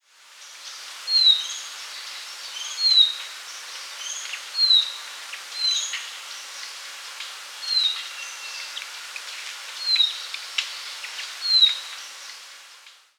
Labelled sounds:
Short-billed Minivet (Pericrocotus brevirostris)
- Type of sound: call
- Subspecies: neglectus
- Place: Doi Inthanon NP, KM42 Kew Mae Pan Area, Thailand
- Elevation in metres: 2200
- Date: 2021-03-26 17:07